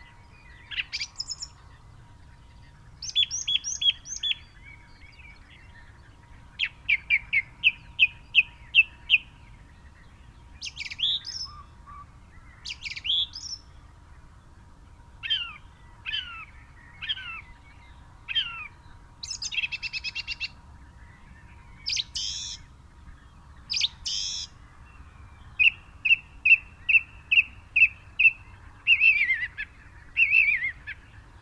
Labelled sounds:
Song Thrush (Turdus philomelos)
- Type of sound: song